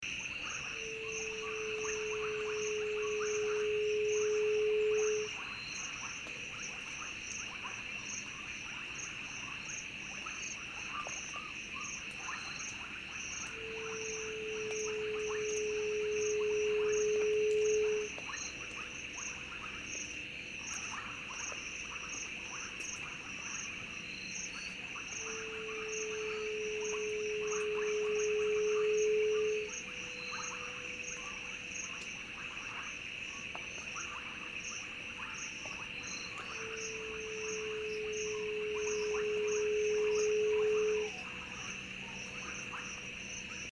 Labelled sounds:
Buff-spotted Flufftail (Sarothrura elegans)
- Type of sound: song
- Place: Chisamba Park, Central Province, Zambia
- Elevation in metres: 1100
- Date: 2024-01-11
- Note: In dense shrub; calling continuously at night